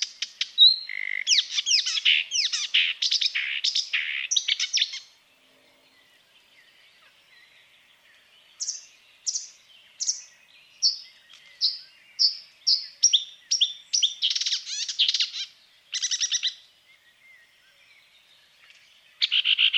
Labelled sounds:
Marsh Warbler (Acrocephalus palustris)
- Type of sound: song